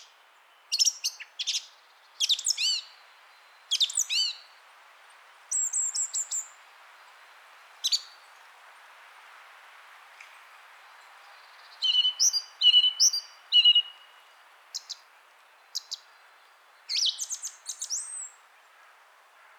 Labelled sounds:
Song Thrush (Turdus philomelos)
- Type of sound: song